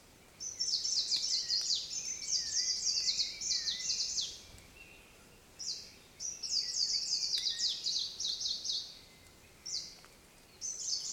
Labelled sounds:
Greenish Warbler (Phylloscopus trochiloides)
- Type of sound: song